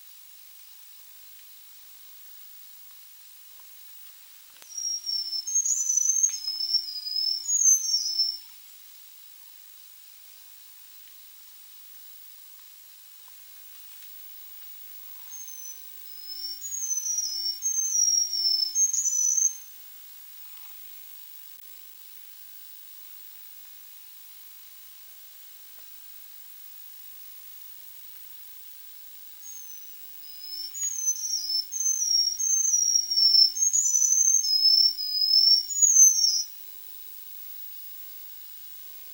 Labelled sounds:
Rufous-browed Flycatcher (Anthipes solitaris)
- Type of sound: song